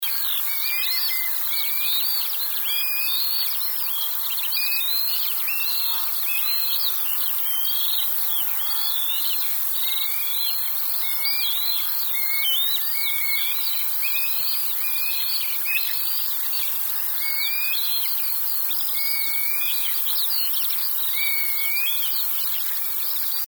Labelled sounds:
Red Kite (Milvus milvus)
- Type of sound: call
- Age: juvenile
- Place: Stolec, Police County, West Pomeranian Voivodeship, Poland
- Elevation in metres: 10
- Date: 2022-07-05 07:30